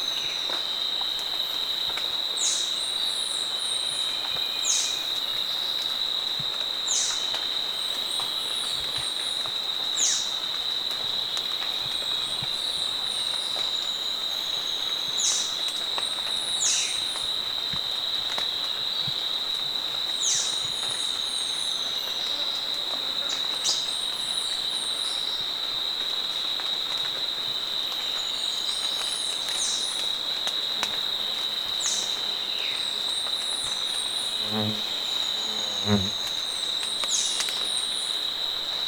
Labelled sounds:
Slaty Antwren (Myrmotherula schisticolor)
- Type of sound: call